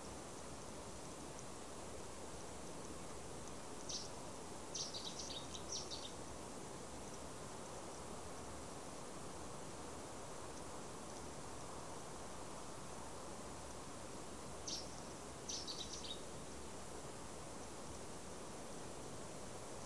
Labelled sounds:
Cetti's Warbler (Cettia cetti)
- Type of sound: song